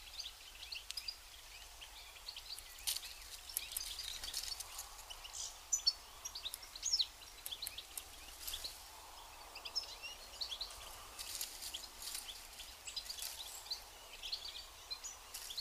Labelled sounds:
European Goldfinch (Carduelis carduelis)